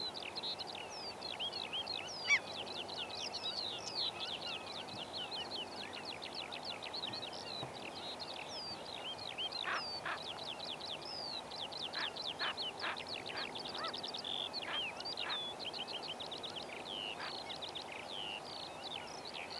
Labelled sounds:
Eurasian Skylark (Alauda arvensis)
- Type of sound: song